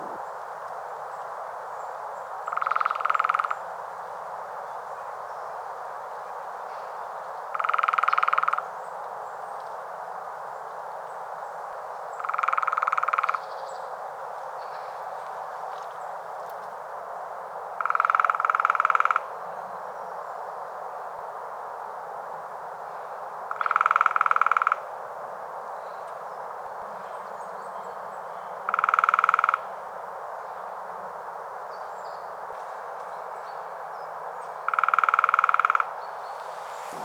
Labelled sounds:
Lesser Spotted Woodpecker (Dryobates minor)
- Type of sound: call, drumming
- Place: Harelbeke, West Flanders, Flanders, Belgium
- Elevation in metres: 20
- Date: 2014-11-29 08:45